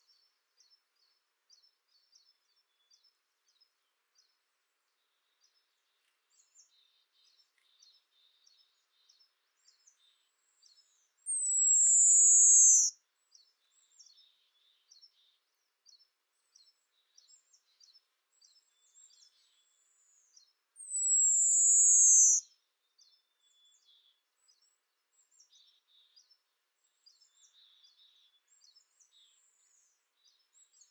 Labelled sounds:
Hume's Leaf Warbler (Phylloscopus humei)
- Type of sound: song